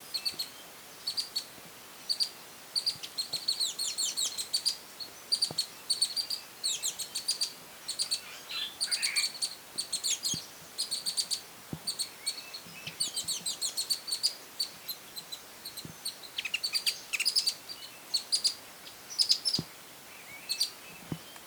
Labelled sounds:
Reunion Olive White-eye (Zosterops olivaceus)
- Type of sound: call
- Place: Saint-Denis, Saint Denis, France
- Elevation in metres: 1200
- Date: 2014-11-18 11:30
- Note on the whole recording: Zoom H2n (LoCut, 24/96) Audacity (Highpass filter set at 500Hz/6dB ; amplification with peak at -6dB)